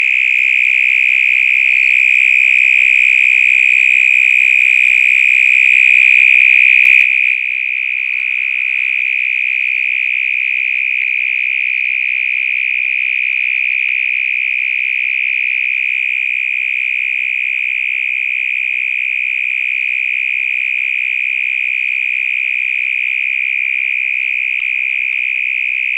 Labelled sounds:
African mole cricket (Gryllotalpa africana)
- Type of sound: calling song
- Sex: male
- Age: adult
- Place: (Andalucia), Doñana National park, surroundings Palacio de Doñana, e2014-05-12 loc.5, Spain
- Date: 2014-05-12 22:15